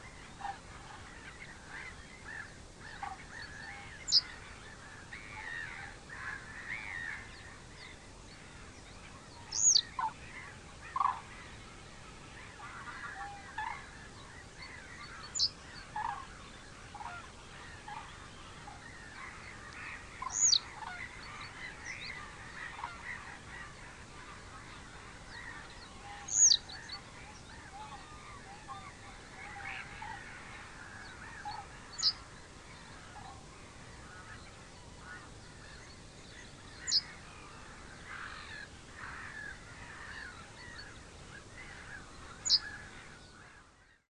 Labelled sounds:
Western Yellow Wagtail (Motacilla flava)
- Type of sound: song